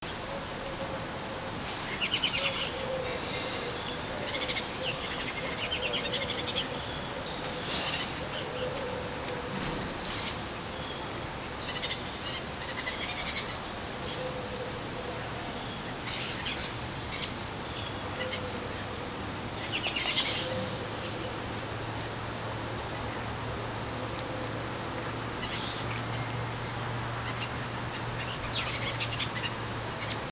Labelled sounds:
Spotless Starling (Sturnus unicolor)
- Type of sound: call
- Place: Santa Maria, Mato Santo Espírito(near Tavira), Tavira, Faro, Portugal
- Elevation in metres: 30
- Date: 2018-10-01 08:27